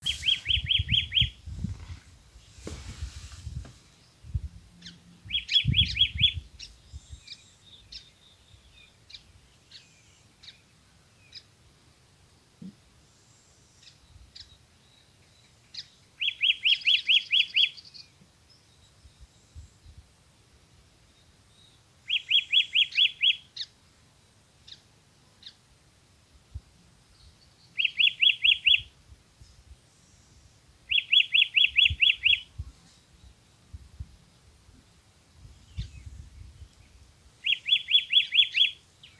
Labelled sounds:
Broad-billed Flycatcher (Myiagra ruficollis)
- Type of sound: song
- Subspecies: mimikae
- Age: adult
- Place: Fogg Dam, Litchfield Municipality, Northern Territory, Australia
- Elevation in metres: 10
- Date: 2023-11-18 09:15
- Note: clear, loud weet-weet-weet-weet-weet, repeated 5, 6, or 7 times